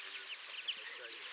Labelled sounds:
Cirl Bunting (Emberiza cirlus)
- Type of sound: flight call
- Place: Carolles, Manche, Normandie, France
- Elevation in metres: 40
- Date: 2021-10-23 09:00